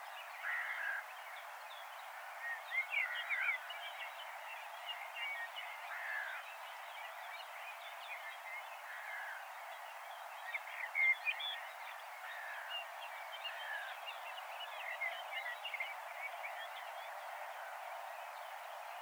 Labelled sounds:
Common Blackbird (Turdus merula)
- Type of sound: song